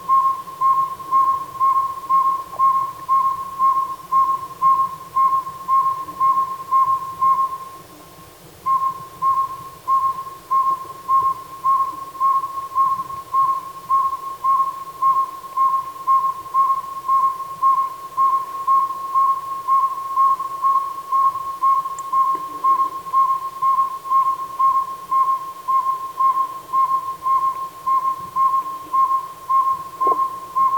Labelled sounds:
Northern Saw-whet Owl (Aegolius acadicus)
- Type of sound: song